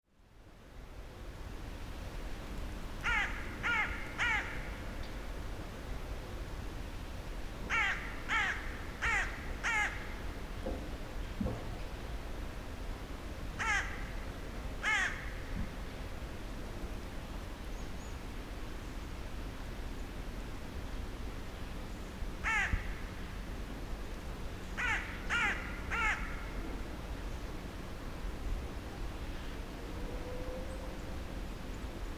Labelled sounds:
Carrion Crow (Corvus corone)
- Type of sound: alarm call
- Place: Naturpark Stromberg-Heuchelberg, Baden-Württemberg, Germany
- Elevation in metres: 280
- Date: 2015-12-08
- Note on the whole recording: Prior to recording: Crow flies into the forest, calling out loud. Recording: Perched on tall tree, probably alarming. Reason unknown. Finally flies back to where it came from. Afternoon. Edge of mixed forest